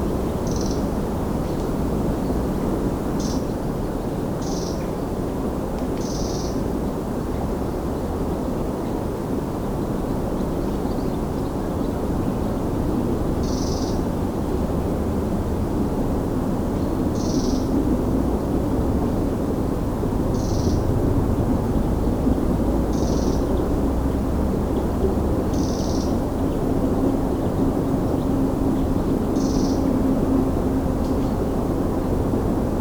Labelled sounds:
Red-breasted Flycatcher (Ficedula parva)
- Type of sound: call